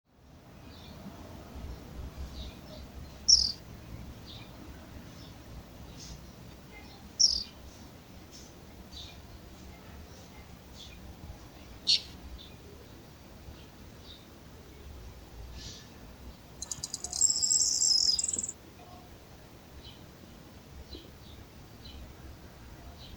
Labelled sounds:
Corn Bunting (Emberiza calandra)
- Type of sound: call, song
- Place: Kaćuni, Busovača, Bosnia Herzegovina
- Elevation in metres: 460
- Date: 2017-08-20 12:00